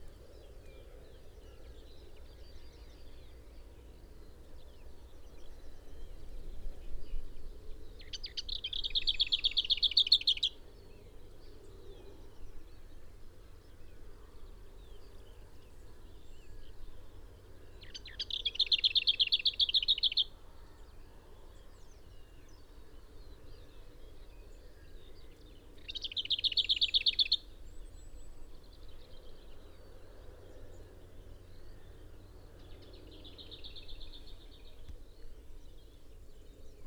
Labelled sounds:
Lesser Whitethroat (Curruca curruca)
- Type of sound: song